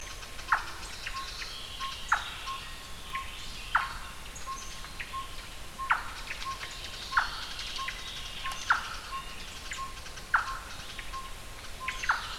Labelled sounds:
Mountain Trogon (Trogon mexicanus)
- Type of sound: call
- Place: Barranca Rancho Liebre, Sinaloa, Mexico
- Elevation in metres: 1900
- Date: 2002-04-03 07:00
- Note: ID certainty 100%. (Archiv. tape 145 side B track 23 seq. B)